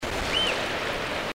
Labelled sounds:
Eurasian Oystercatcher (Haematopus ostralegus)
- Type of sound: call
- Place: Blackness, Falkirk, Scotland, United Kingdom
- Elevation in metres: 0
- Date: 2013-05-10 07:30
- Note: Single call from flushed bird next to the shore